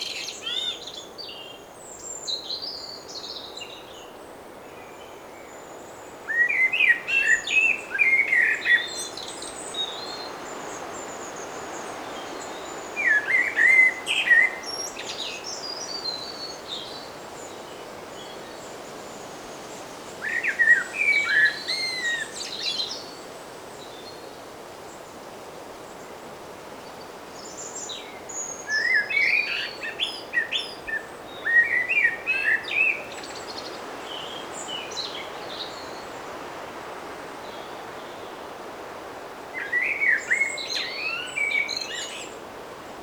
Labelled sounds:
Common Blackbird (Turdus merula)
- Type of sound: song